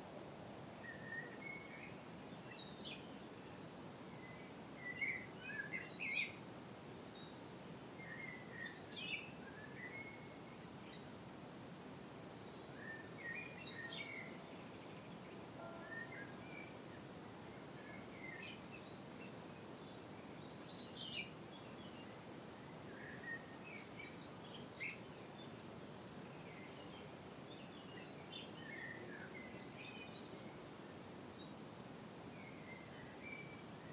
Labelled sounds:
Eurasian Golden Oriole (Oriolus oriolus)
- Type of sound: song